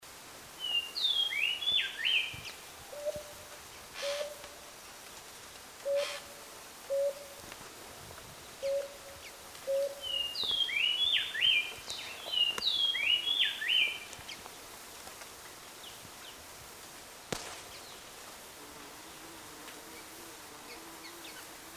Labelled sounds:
Blue Ground Dove (Claravis pretiosa)
- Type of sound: song
- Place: Rio Bravo Research Area, Orange Walk Dist., Belize
- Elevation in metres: 100
- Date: 1994-02-26